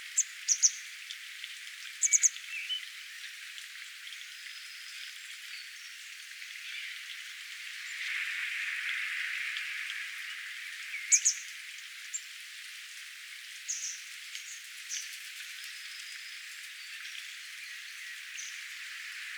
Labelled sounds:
Grey Wagtail (Motacilla cinerea)